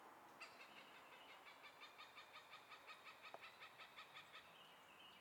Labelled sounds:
Cooper's Hawk (Accipiter cooperii)
- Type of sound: call
- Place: Pittsburgh, Allegheny County, Pennsylvania, United States
- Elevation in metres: 320
- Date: 2020-05-02 12:30